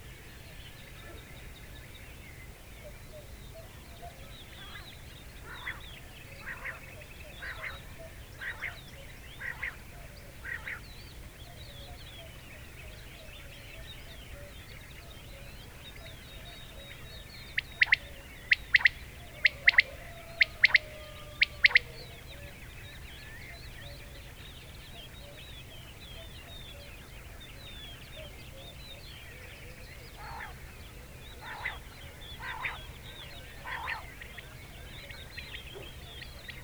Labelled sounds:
Common Quail (Coturnix coturnix)
- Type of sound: song